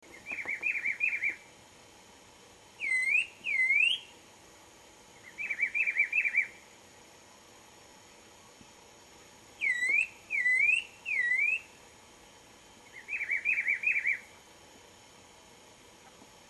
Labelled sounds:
Rufous-browed Peppershrike (Cyclarhis gujanensis)
- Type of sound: call, song
- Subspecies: ochrocephala
- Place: La Plata, near Minas, Lavalleja, Uruguay
- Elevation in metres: 00
- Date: 2006-08-22 17:30
- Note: Two individuals,closer calling,further singing